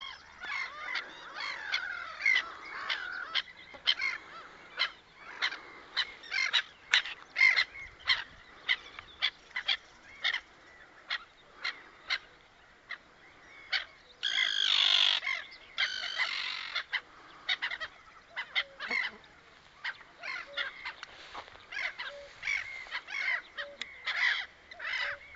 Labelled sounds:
Common Tern (Sterna hirundo)
- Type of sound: alarm call, flight call
- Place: Russian Federation Alatyr, Russian Federation
- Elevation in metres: 80
- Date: 2013-06-08 08:30